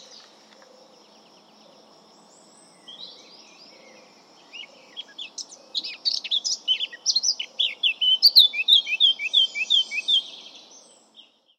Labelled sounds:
Eurasian Blackcap (Sylvia atricapilla)
- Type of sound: song